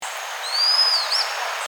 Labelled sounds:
Double-toothed Kite (Harpagus bidentatus)
- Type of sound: call
- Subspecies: bidentatus
- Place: 5km west of San Isidro, Bolivar, Venezuela
- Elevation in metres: 170
- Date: 2008-07-08 06:55